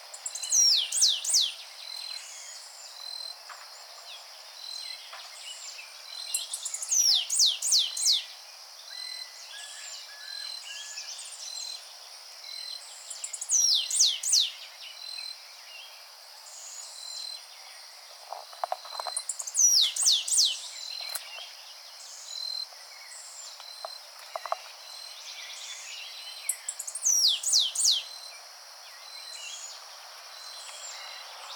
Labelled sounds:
Cabanis's Ground Sparrow (Melozone cabanisi)
- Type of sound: song
- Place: Orosi, Cartago Province, Costa Rica
- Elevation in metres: 1000
- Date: 2022-04-29 06:00